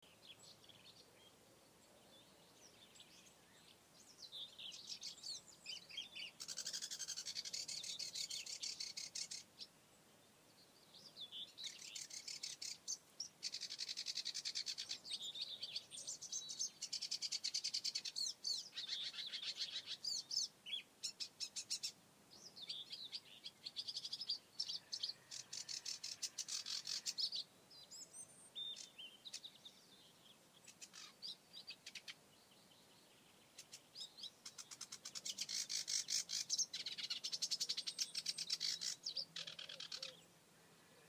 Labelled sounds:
Sedge Warbler (Acrocephalus schoenobaenus)
- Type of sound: song
- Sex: male
- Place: Hoveringham sailing pits, Newark and Sherwood District, Nottinghamshire, England, United Kingdom
- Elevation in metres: 20
- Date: 2014-05-04 12:10
- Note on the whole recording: Recording taken to capture Sedge Warbler imitation. Here the Sedge Warbler can be heard imitating Yellow Wagtail (Moticilla flava), Swallow (Hirundo rustica) and Common Whitethroat calls (Sylvia communis). The Wagtail and Swallow calls are repeated throughout whereas the Sylvia call is only given once in the dying seconds of the recording. Please listen through headphones as the recording volume may be quiet through computer speakers